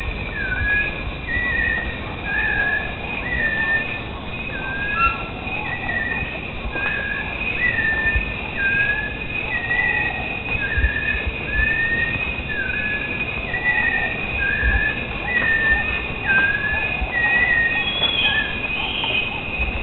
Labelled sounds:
White-necked Thrush (Turdus albicollis)
- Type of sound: song
- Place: Cocha Cashu Biological Station, Manu National Park, Peru
- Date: 2001-09-23